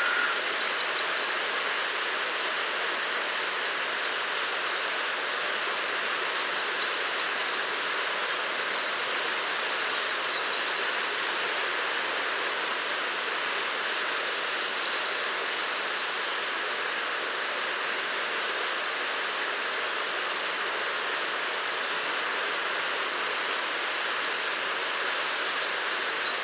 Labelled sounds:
Short-toed Treecreeper (Certhia brachydactyla)
- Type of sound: song